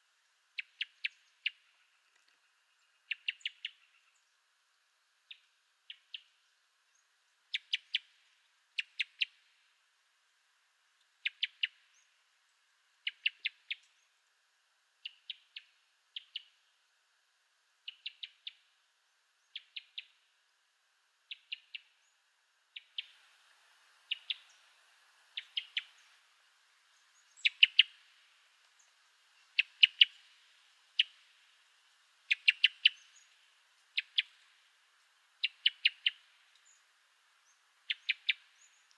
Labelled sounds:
Hermit Thrush (Catharus guttatus)
- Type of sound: call